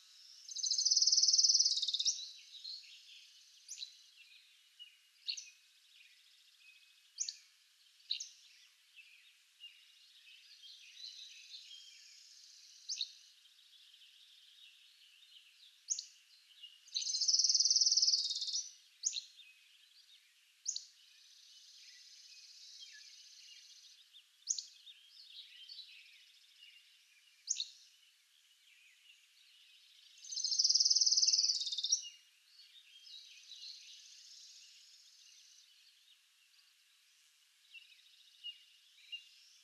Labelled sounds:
Orange-crowned Warbler (Leiothlypis celata)
- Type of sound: song